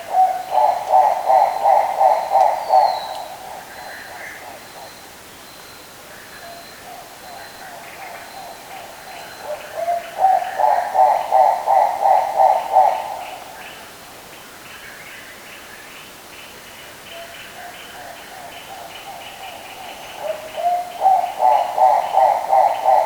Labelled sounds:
Livingstone's Turaco (Tauraco livingstonii)
- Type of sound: song